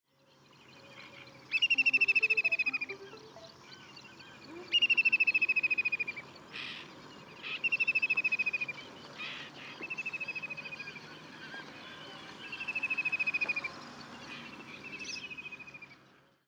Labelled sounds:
White-throated Kingfisher (Halcyon smyrnensis)
- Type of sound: song
- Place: Ali Zaghifar, Dezful Khuzestan Province, Iran
- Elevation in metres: 140
- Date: 2017-04-13 08:01